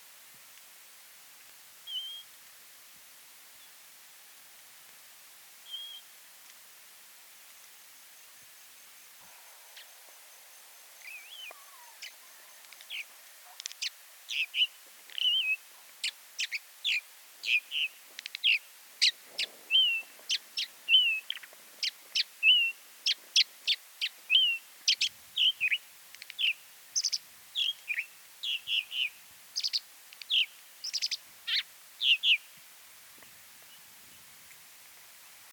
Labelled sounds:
Sooty Chat (Myrmecocichla nigra)
- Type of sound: song